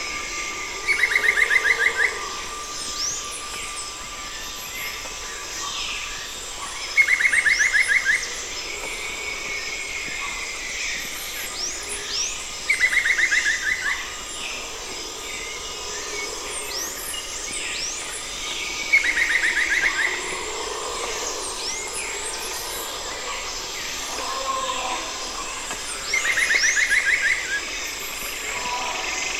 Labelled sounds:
Black-banded Woodcreeper (Dendrocolaptes picumnus)
- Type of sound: song
- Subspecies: seilerni
- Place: La Mision Limestone hills, Falcon, Venezuela
- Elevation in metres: 50
- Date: 1996-06-22 06:00
- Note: ID certainty 100%. (Archiv. tape 20 side A track 20 seq. A)